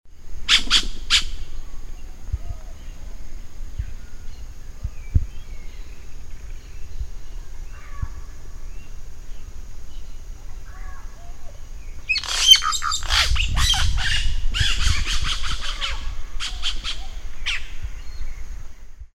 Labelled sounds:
Yellow-rumped Cacique (Cacicus cela)
- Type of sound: call?
- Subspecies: cela
- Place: ARCC, Madre de Dios, Peru
- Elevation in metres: 150
- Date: 2009-07-30 06:45